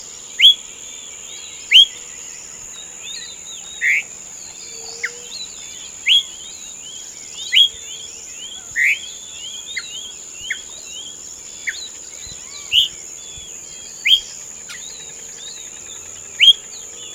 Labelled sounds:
Black-striped Sparrow (Arremonops conirostris)
- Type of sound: song
- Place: Corregimiento de Cristóbal (near Gamboa), Colon, Colon, Panama
- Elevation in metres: 30
- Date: 2013-04-05 06:00